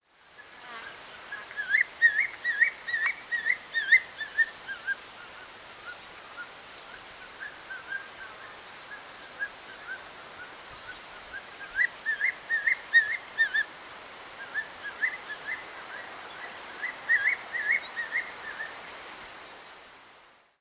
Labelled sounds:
Crowned Eagle (Stephanoaetus coronatus)
- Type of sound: call
- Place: Ndlambe Local Municipality (near Emabaleni), Western District, Eastern Cape, South Africa
- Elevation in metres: 170
- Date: 2022-05-02 11:20
- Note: Displaying andf calling over a well-wooded valley